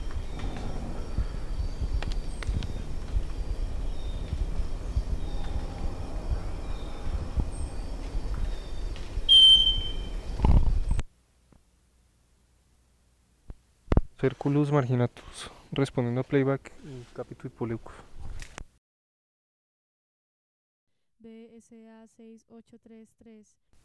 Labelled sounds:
Southern Nightingale-Wren (Microcerculus marginatus)
- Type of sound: song